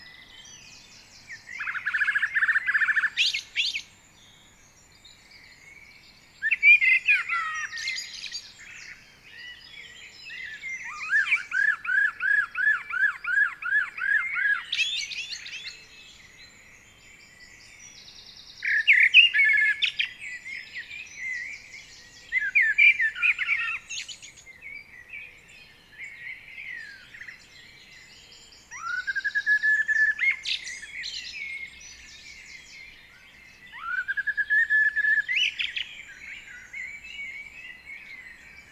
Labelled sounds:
Common Blackbird (Turdus merula)
- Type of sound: imitation, song
- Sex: male
- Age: adult
- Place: Royal Victoria Park, Bath, Bath and North East Somerset, England, United Kingdom
- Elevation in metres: 50
- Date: 2020-06-06 04:21
- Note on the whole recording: Mimicry of various emergency vehicle sirens. This is almost certainly the same bird that I recorded a few days before in XC574956. For an explanation of the siren sounds please see that recording. This shorter recording includes some other interesting sounds such as 0:49.45 and 1:35.6 Recorded with an Olympus LS-12 and sennheiser ME66 attached strapped to a fence. Lightly edited to reduce some quiet car sounds below 1400 Hz and also EQ adjusted below 250 Hz to remove very light background rumble. You may find the time references do not accurately point to the actual referred times, as discussed in Forum topic 25398. The other recordings that I made of this bird this morning are: